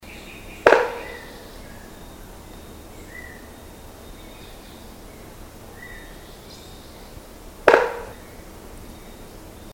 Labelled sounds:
Robust Woodpecker (Campephilus robustus)
- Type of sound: drumming
- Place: Itatiaia NP, RJ, Brazil
- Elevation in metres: 1150
- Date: 2004-06-11 07:30